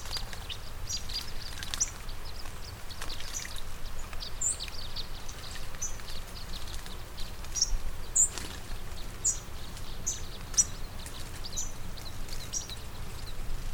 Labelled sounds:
White-crowned Sparrow (Zonotrichia leucophrys)
- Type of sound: call